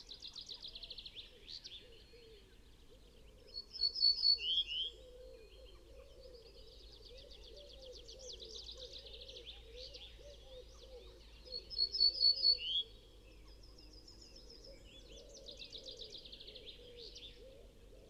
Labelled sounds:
Ortolan Bunting (Emberiza hortulana)
- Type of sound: song